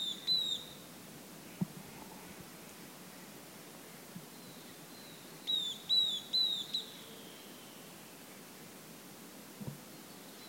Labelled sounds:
Southern Beardless Tyrannulet (Camptostoma obsoletum)
- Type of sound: song